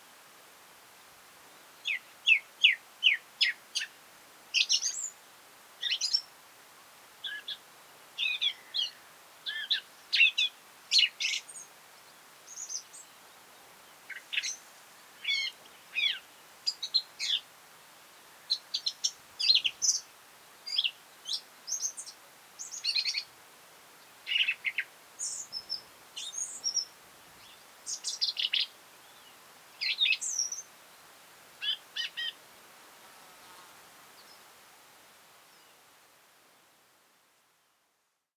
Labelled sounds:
Song Thrush (Turdus philomelos)
- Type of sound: song